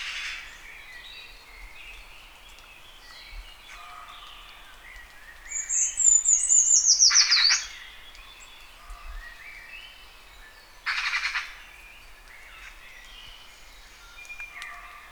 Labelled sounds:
Eurasian Treecreeper (Certhia familiaris)